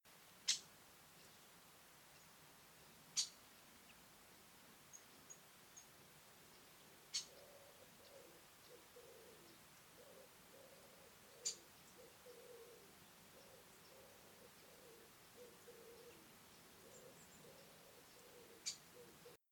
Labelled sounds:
Great Spotted Woodpecker (Dendrocopos major)
- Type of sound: call
- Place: Fay-aux-Loges, Loiret, Centre-Val de Loire, France
- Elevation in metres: 110
- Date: 2019-07-18 07:15